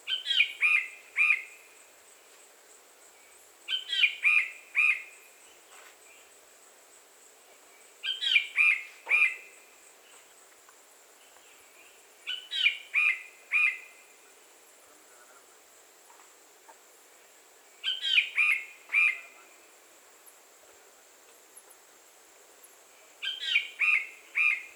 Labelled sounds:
Fork-tailed Drongo (Dicrurus adsimilis)
- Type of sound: song